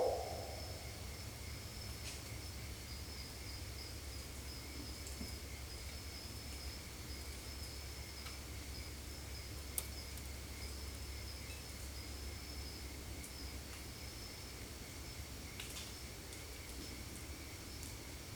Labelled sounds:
Black-banded Owl (Strix huhula)